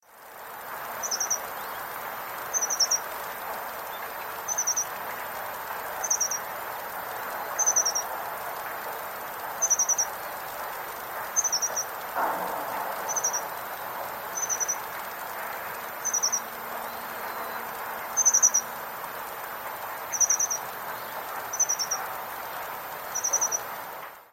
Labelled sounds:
Siberian Accentor (Prunella montanella)
- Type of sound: call
- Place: West Daejeon, South Korea
- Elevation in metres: 60
- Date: 2012-11-24 08:42
- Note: Bird not seen. Natural vocalization. Bird in riverside vegetation